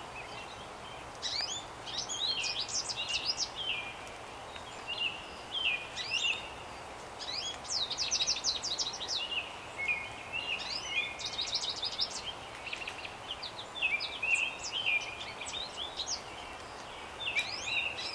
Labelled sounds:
American Goldfinch (Spinus tristis)
- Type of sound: song